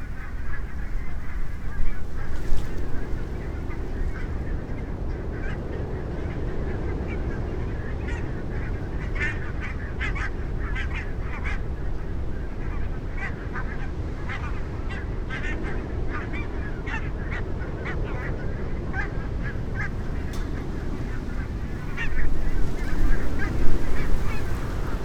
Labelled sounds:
Barnacle Goose (Branta leucopsis)